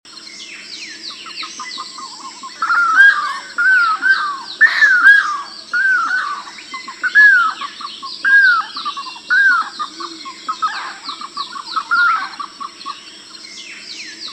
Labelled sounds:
Pale-vented Bush-hen (Amaurornis moluccana)
- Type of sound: call
- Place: Kingfisher Park Julatten, Atherton Tableland Qld, Australia
- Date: 2011-12-24 05:26